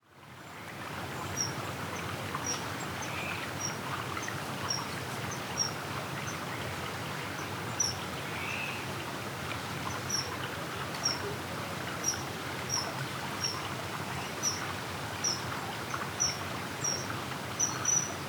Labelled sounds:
Common Kingfisher (Alcedo atthis)
- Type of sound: begging call, call, flight call
- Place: Entroncamento da Ribeira da Assêca e Pego do Inferno, Tavira, Faro, Portugal
- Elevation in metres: 10
- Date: 2021-03-18 18:11